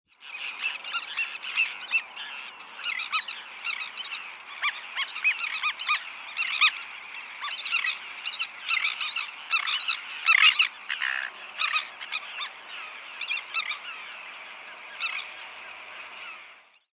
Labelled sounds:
Elegant Tern (Thalasseus elegans)
- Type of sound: flight call
- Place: Bolsa Chica Ecological Preserve, Huntington Beach, Orange County, California, United States
- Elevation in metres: 0
- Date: 2015-04-07 08:05
- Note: a couple dozen Elegant Terns flew over Forster's Tern heard faintly in background